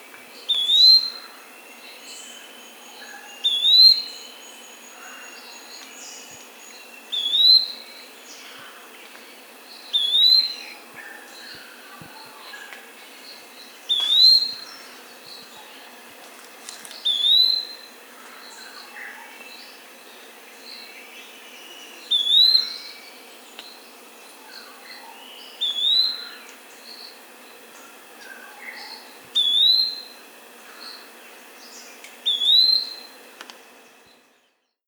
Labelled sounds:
Eastern Wood Pewee (Contopus virens)
- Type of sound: call
- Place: Mana Dulce, Cundinamarca, Colombia
- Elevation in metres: 380
- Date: 2020-04-11 17:00